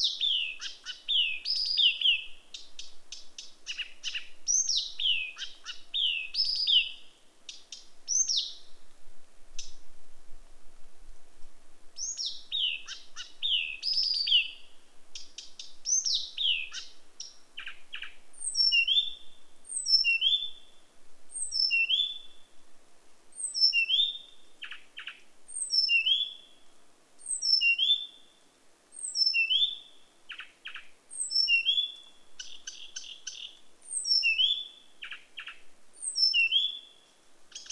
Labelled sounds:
Blyth's Reed Warbler (Acrocephalus dumetorum)